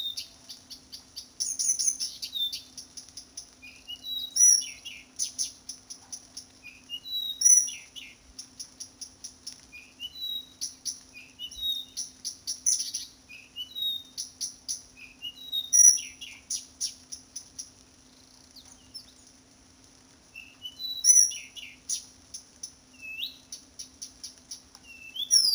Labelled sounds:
Blyth's Reed Warbler (Acrocephalus dumetorum)
- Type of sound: song